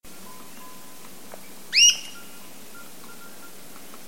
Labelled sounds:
Nutting's Flycatcher (Myiarchus nuttingi)
- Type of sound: call
- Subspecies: inquietus
- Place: Cañón Cieneguilla, Alamos, Sonora, Mexico
- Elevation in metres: 550
- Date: 2015-12-20 07:15
- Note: Same individual as XC302600. Nice area of Tropical deciduous forest. High pass filter ran and amplified